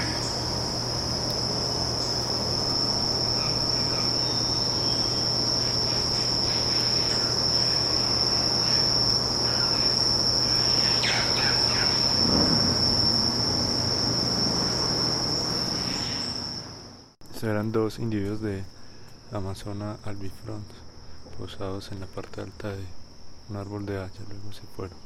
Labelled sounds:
White-fronted Amazon (Amazona albifrons)
- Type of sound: call